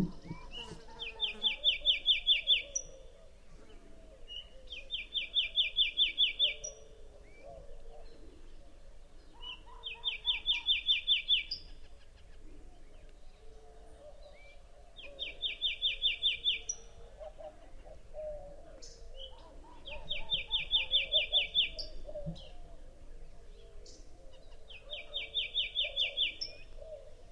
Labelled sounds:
Golden Vireo (Vireo hypochryseus)
- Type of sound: song